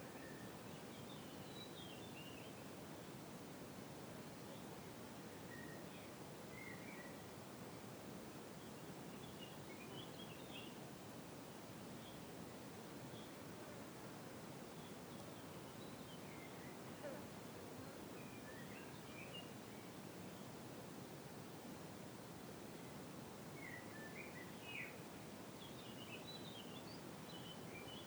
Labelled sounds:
Eurasian Blackcap (Sylvia atricapilla)